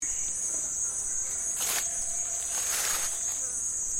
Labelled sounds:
Yellow-spotted Barbet (Buccanodon duchaillui)
- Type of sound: song
- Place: Mbam et Djerem National Park, second camp, forest transect, ecotone savanna-forest, Cameroon
- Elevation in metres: 800
- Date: 2019-03-04 18:00
- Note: Same male as XC468004. I amplified the cut